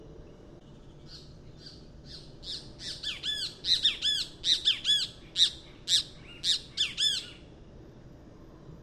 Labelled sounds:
Great Kiskadee (Pitangus sulphuratus)
- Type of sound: call, flight call
- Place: Ejido Tlacoteno, Minatitlan, Mexico
- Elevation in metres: 30
- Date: 2015-07-17 07:30